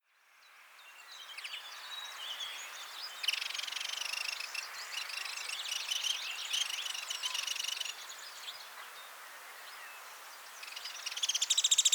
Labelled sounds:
Common Linnet (Linaria cannabina)
- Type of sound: song
- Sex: male
- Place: Polanica-Zdrój, kłodzki, Województwo dolnośląskie, Poland
- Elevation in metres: 380
- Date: 2019-05-04 13:10
- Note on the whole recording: Countryside, high pass filter 1800 Hz, ZOOM H1n